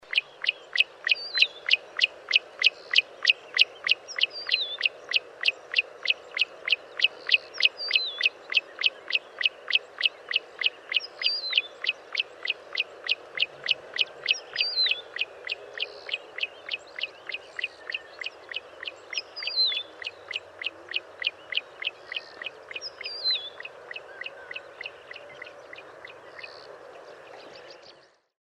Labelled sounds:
Croaking Cisticola (Cisticola natalensis)